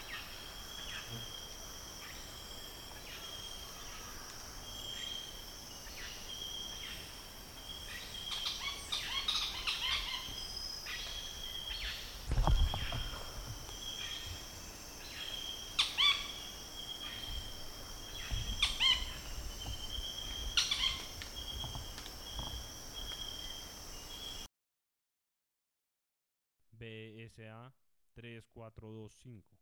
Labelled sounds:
Olive-backed Foliage-gleaner (Automolus infuscatus)